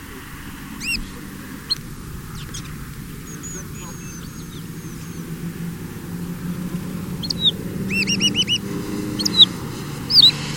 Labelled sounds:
White-rumped Snowfinch (Onychostruthus taczanowskii)